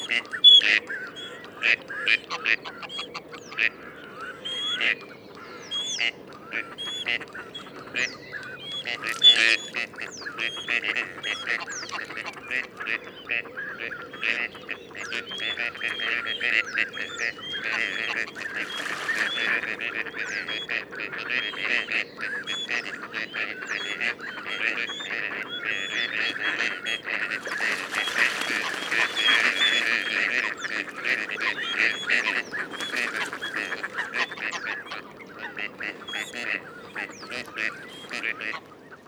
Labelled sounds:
Gadwall (Mareca strepera)